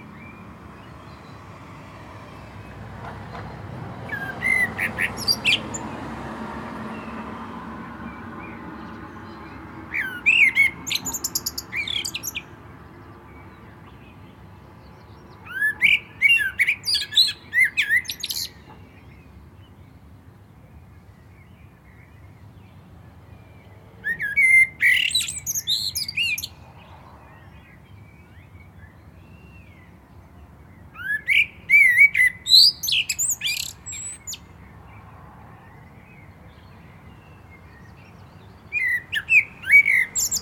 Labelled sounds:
Common Blackbird (Turdus merula)
- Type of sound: song